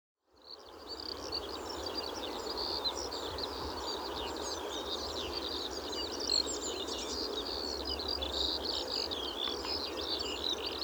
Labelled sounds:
Eurasian Skylark (Alauda arvensis)
- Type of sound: song
- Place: Dundalk, Louth, County Louth, Ireland
- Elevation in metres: 0
- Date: 2022-06-04 06:00